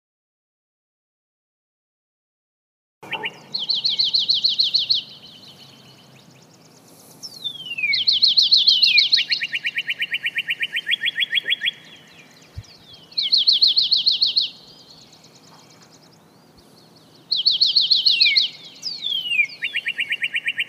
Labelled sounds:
Chipping Sparrow (Spizella passerina)
- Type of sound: song
- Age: adult
- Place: Jamestown, Chautauqua County, New York, United States
- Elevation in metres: 460
- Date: 2020-05-21 05:30
- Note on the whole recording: Normalized to -3db. High Pass filter at 250hz & Noise Reduction